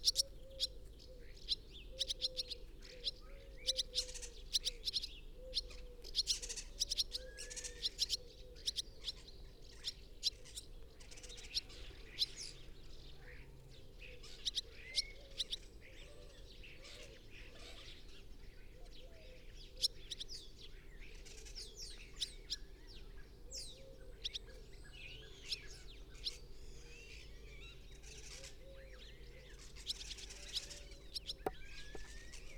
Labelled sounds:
Common Starling (Sturnus vulgaris)
- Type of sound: call